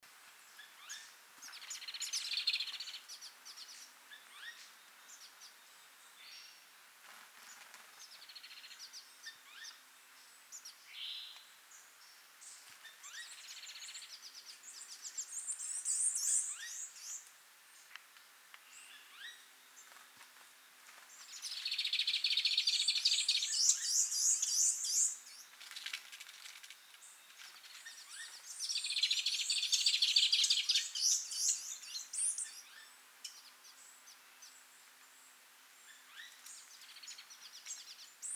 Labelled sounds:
Black-fronted Brushfinch (Atlapetes nigrifrons)
- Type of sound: call, song
- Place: Manaure, Cesar, Colombia
- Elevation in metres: 1900
- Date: 2022-11-12 06:19